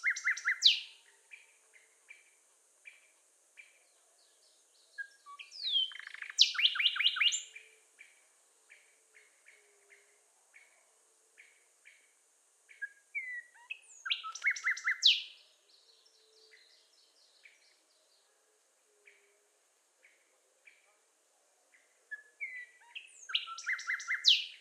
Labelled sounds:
Sinaloa Wren (Thryophilus sinaloa)
- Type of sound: song